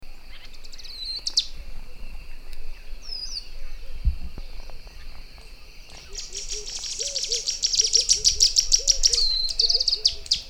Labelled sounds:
Tawny-flanked Prinia (Prinia subflava)
- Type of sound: call
- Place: Dzalamyama - s of lodge nr dambo, Central Region, Malawi
- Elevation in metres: 1200
- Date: 2015-11-27 06:35